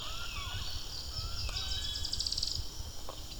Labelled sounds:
Ash-winged Antwren (Euchrepomis spodioptila)
- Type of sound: song
- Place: Iracema falls, Presidente Figueiredo, Amazonas, Brazil
- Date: 2006-07-17 08:15
- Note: ID certainty 100%. (Archiv. tape 391 side A track 34 seq. B)